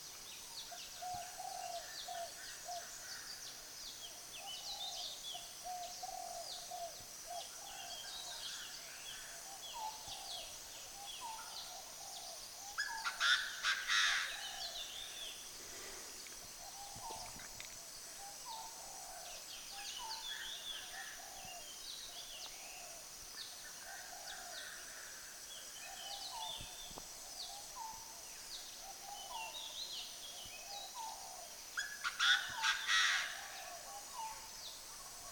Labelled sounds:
Chinese Francolin (Francolinus pintadeanus)
- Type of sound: call